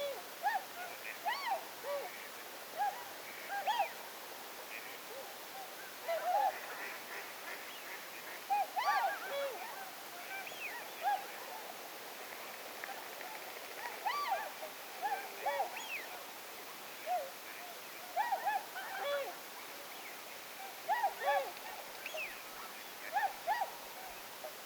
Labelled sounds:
Tundra Swan (Cygnus columbianus)
- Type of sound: nocturnal flight call